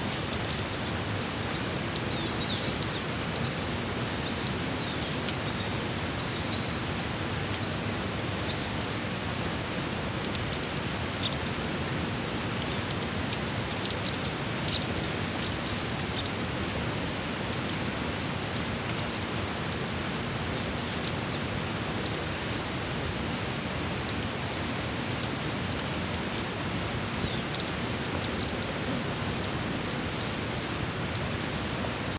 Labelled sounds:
Capped Conebill (Conirostrum albifrons)